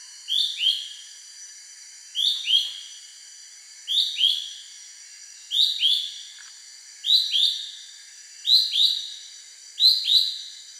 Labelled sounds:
Malaysian Hawk-Cuckoo (Hierococcyx fugax)
- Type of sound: song